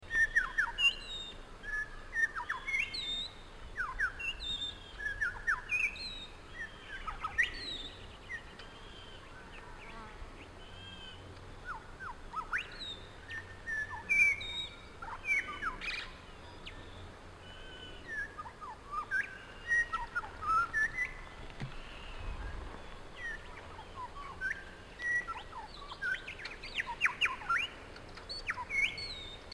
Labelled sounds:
Grey Shrikethrush (Colluricincla harmonica)
- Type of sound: song
- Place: You Yangs Regional Park, Geelong, Victoria, Australia
- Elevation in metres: 80
- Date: 2020-11-25 11:00
- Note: A bird calling from the prominent top of a dead tree